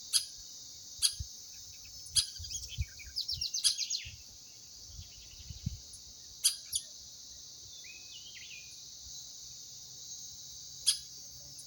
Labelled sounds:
Streaked Flycatcher (Myiodynastes maculatus)
- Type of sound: song